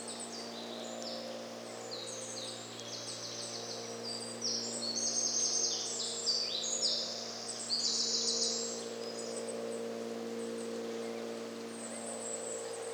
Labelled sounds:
Red Crossbill (Loxia curvirostra)